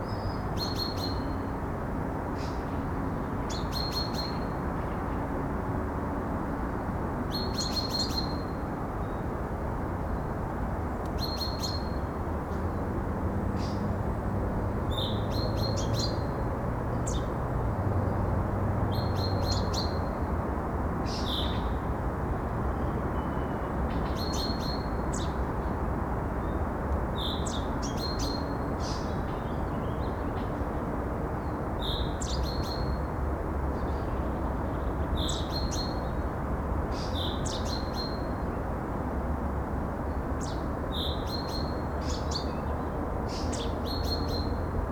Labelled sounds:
Common Chaffinch (Fringilla coelebs)